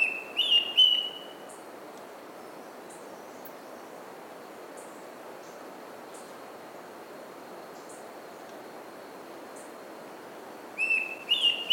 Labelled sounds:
Cundinamarca Antpitta (Grallaria kaestneri)
- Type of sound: song